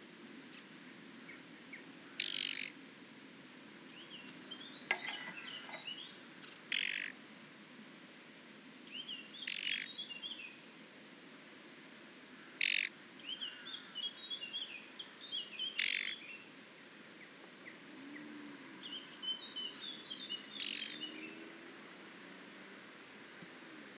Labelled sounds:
Eurasian Reed Warbler (Acrocephalus scirpaceus)